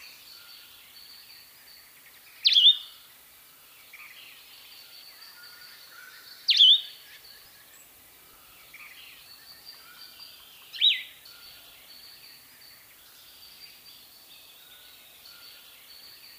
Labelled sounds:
Cassin's Vireo (Vireo cassinii)
- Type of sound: song